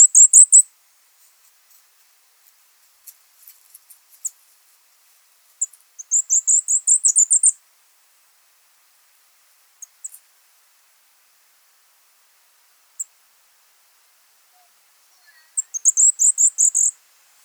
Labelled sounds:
Goldcrest (Regulus regulus)
- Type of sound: call